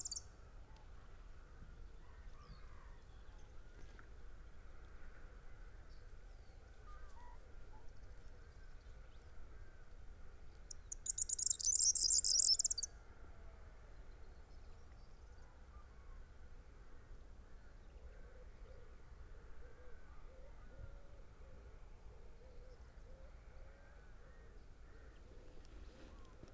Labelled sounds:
Corn Bunting (Emberiza calandra)
- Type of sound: song